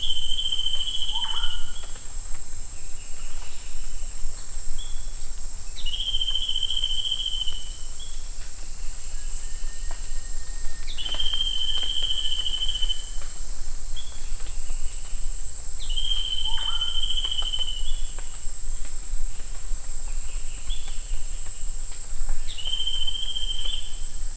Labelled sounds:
Trilling Gnatwren (Ramphocaenus melanurus)
- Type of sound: song